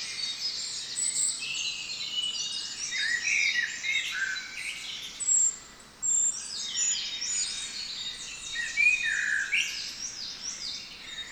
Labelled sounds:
Eurasian Treecreeper (Certhia familiaris)
- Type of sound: call